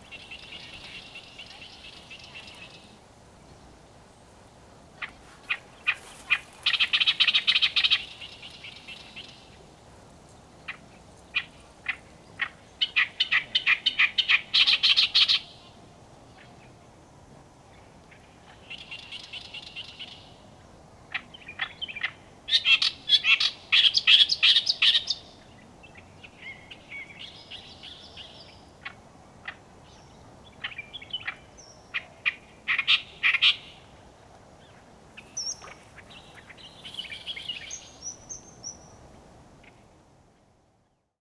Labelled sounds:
Clamorous Reed Warbler (Acrocephalus stentoreus)
- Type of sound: song